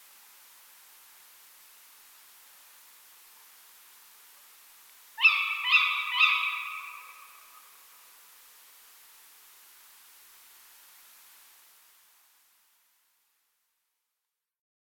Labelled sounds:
Tawny Owl (Strix aluco)
- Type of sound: call